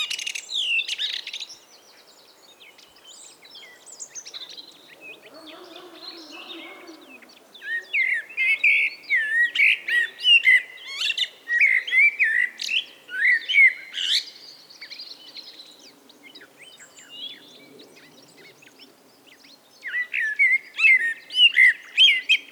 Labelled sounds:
Common Blackbird (Turdus merula)
- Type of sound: song